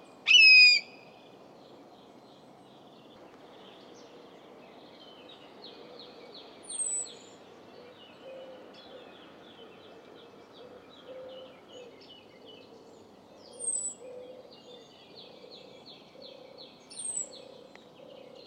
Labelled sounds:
Common Buzzard (Buteo buteo)